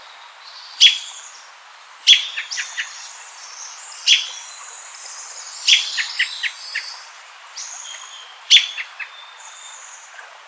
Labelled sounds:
American Robin (Turdus migratorius)
- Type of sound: call
- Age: adult
- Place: Thornton Creek Ravine, Seattle, King County, Washington, United States
- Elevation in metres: 60
- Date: 2020-04-19 7:29
- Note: Bird perched in small deciduous tree in wooded ravine